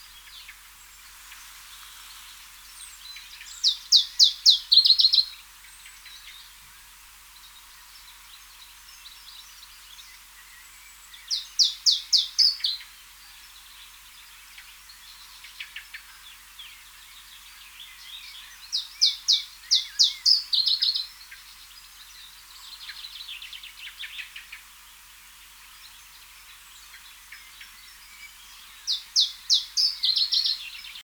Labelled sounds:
Iberian Chiffchaff (Phylloscopus ibericus)
- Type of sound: song